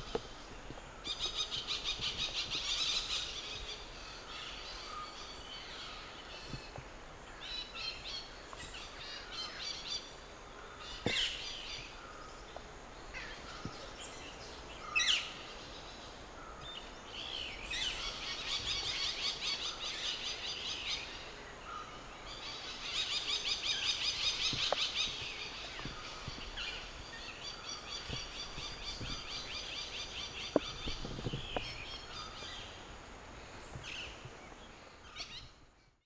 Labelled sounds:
Layard's Parakeet (Psittacula calthrapae)